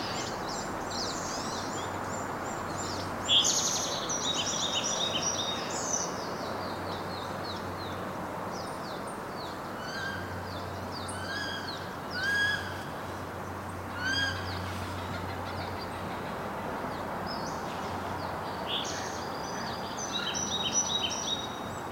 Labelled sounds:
Bewick's Wren (Thryomanes bewickii)